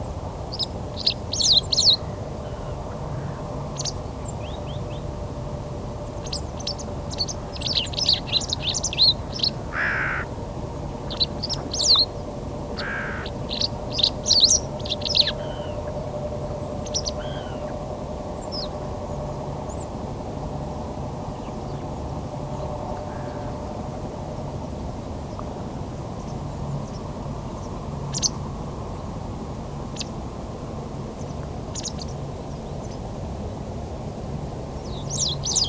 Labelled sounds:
White Wagtail (Motacilla alba)
- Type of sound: autumn singing